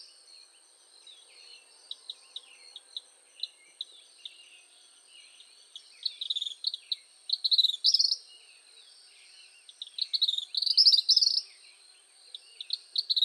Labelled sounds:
Tropical Kingbird (Tyrannus melancholicus)
- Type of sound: dawn song